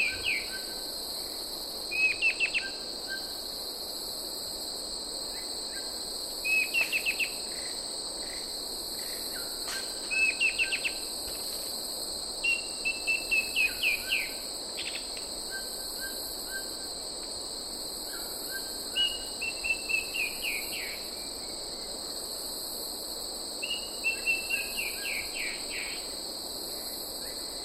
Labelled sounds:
Imeri Warbling Antbird (Hypocnemis flavescens)